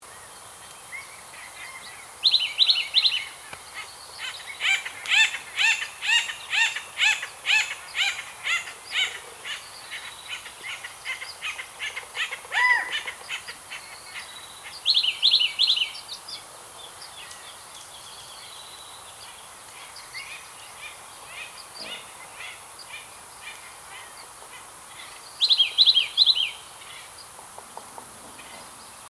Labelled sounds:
Oak Titmouse (Baeolophus inornatus)
- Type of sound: song
- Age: adult
- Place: Ronald W. Casper Regional Park, Orange County, California, United States
- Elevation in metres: 140
- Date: 2023-05-19 06:30
- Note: About 10m away in riparian area with many large live oaks